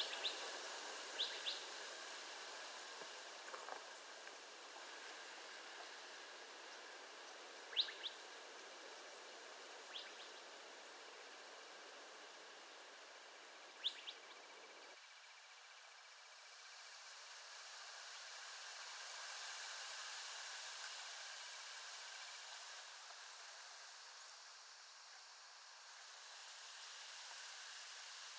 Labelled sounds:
Curve-billed Thrasher (Toxostoma curvirostre)